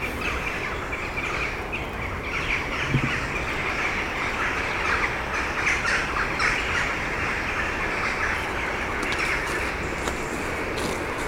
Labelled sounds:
Western Jackdaw (Coloeus monedula)
- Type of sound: call, song
- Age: adult
- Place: Biesbesbos (near Boechout), Antwerpen, Vlaams Gewest, Belgium
- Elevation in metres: 20
- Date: 2023-11-11 15:41
- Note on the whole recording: Noramalised at -3dB, High pass filter (250Hz) applied